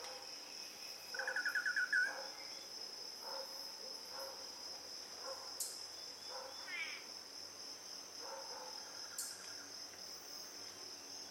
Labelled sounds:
Lance-tailed Manakin (Chiroxiphia lanceolata)